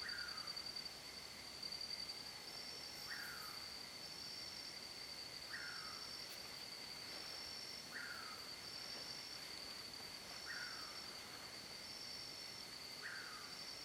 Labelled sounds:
Ocellated Poorwill (Nyctiphrynus ocellatus)
- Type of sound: song